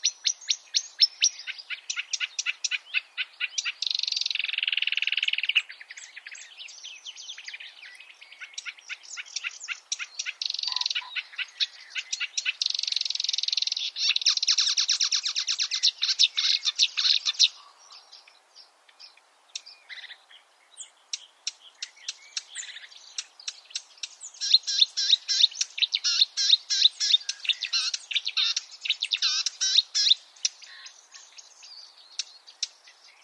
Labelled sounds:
Marsh Warbler (Acrocephalus palustris)
- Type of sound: song